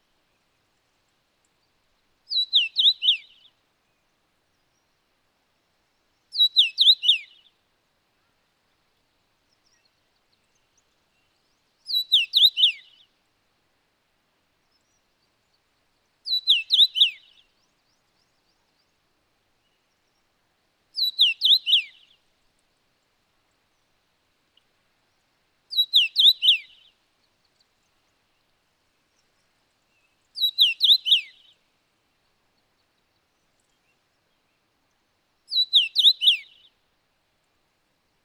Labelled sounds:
Common Rosefinch (Carpodacus erythrinus)